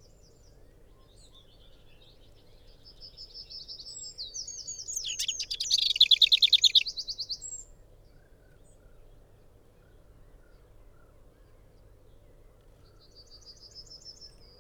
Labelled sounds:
Lesser Whitethroat (Curruca curruca)
- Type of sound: song